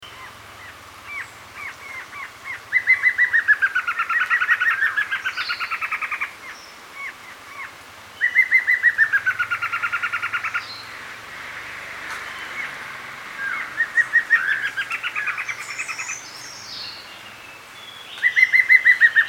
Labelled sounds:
Plain Antvireo (Dysithamnus mentalis)
- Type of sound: song
- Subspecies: septentrionalis
- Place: San Gerardo Biological Station, Guanacaste, Costa Rica
- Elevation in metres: 1200
- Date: 2019-02-08